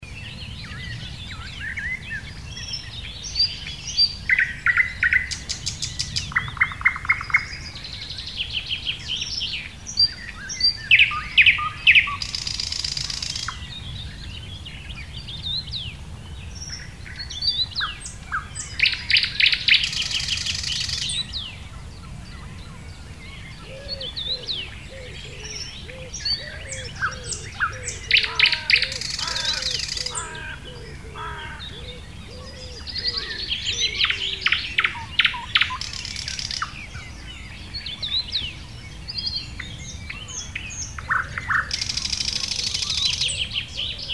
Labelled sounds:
Thrush Nightingale (Luscinia luscinia)
- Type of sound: song
- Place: Hallands Väderö, Sweden
- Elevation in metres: 10
- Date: 2019-05-21 07:20